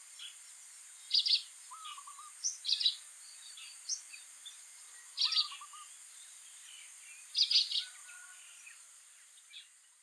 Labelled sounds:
Plain-backed Sparrow (Passer flaveolus)
- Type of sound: call